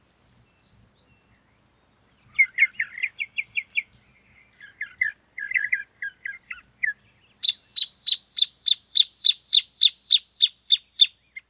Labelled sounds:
Plain Thornbird (Phacellodomus inornatus)
- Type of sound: song
- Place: Finca La Bretaña, Vereda Guaracuara, San Luis de Palenque, Casanare, Colombia
- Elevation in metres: 190
- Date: 2012-07-08 09:30